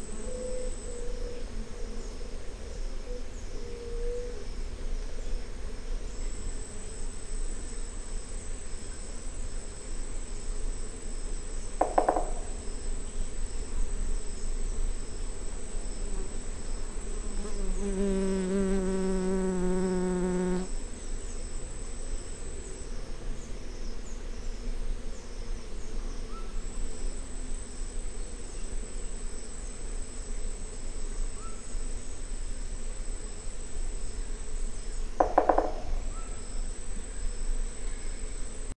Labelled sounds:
Crimson-crested Woodpecker (Campephilus melanoleucos)
- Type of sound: drumming